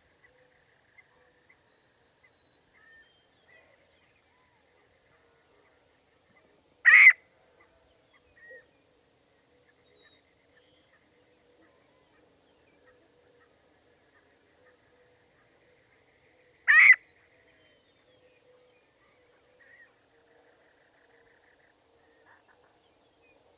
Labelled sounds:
Scaled Quail (Callipepla squamata)